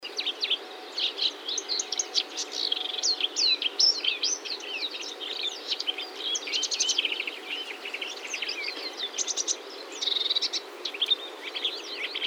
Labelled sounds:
Marsh Warbler (Acrocephalus palustris)
- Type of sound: imitation, song, mimicry/imitation
- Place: Kaliwaal, Erlecomse Waard, Erlecom, Ubbergen, Gelderland, Netherlands
- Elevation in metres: 10
- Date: 2021-06-19 08:15